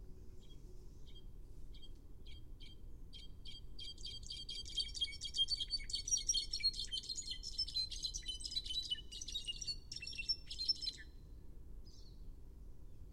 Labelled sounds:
Brown-backed Solitaire (Myadestes occidentalis)
- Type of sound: song